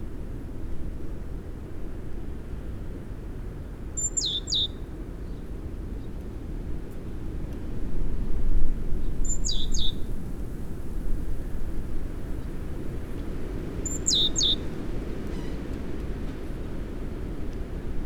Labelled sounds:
Great Tit (Parus major)
- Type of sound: call